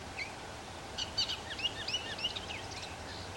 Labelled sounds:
Bullock's Oriole (Icterus bullockii)
- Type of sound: song
- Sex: male
- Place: Duck Lake, Canada
- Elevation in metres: 550
- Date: 2018-05-19 8:45
- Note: Male from bush beside the lake